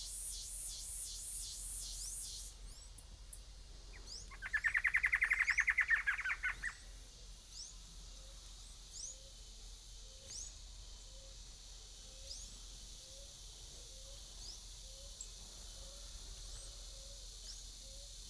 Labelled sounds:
Large-billed Antwren (Herpsilochmus longirostris)